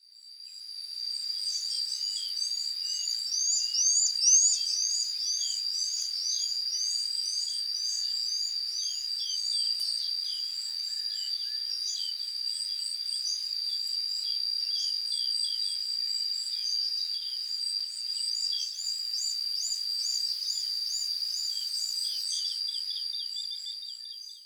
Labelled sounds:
Indochinese Bush Lark (Mirafra erythrocephala)
- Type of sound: song
- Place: Nong Pen, Vientiane Prefecture, Laos
- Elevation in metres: 170
- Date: 2020-06-21 08:30